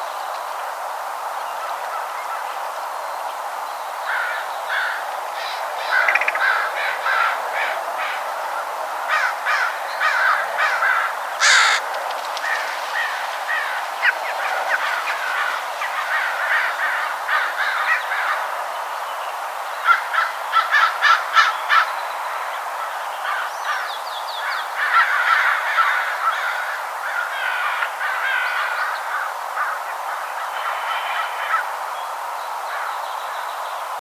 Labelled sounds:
American Crow (Corvus brachyrhynchos)
- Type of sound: call